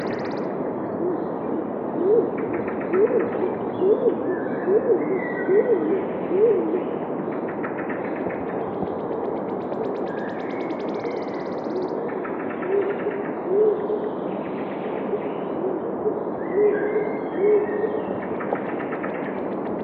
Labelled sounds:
Stock Dove (Columba oenas)
- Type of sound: song
- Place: Tegeler Forst, Berlin, Germany
- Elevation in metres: 50
- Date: 2015-05-16 09:00